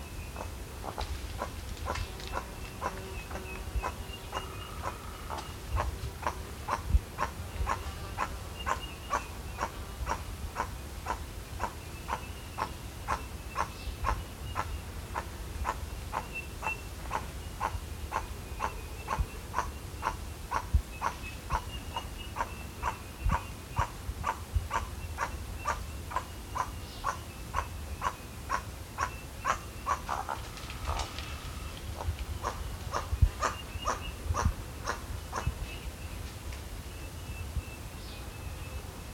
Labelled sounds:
White-throated Toucanet (Aulacorhynchus albivitta)
- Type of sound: song